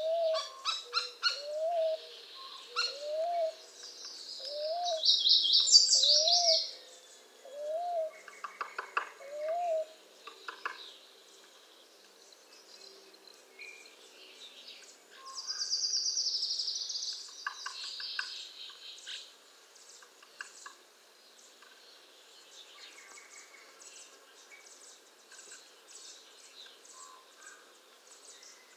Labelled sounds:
Common Ground Dove (Columbina passerina)
- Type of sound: song